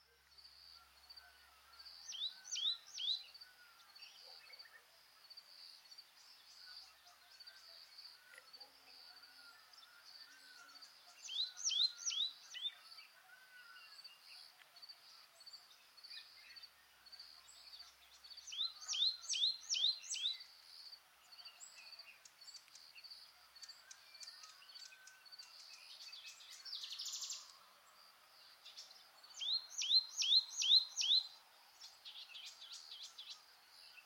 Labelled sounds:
Golden-breasted Bunting (Emberiza flaviventris)
- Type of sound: song
- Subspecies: kalaharica
- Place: Maruri, Nairobi, Kenya
- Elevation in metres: 1600
- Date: 2015-12-08 07:00